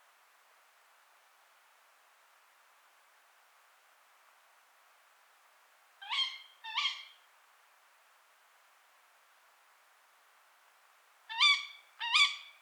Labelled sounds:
Tawny Owl (Strix aluco)